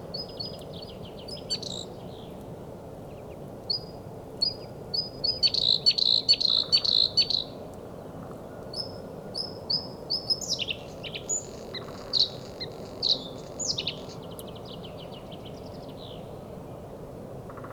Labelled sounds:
Bluethroat (Luscinia svecica)
- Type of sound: song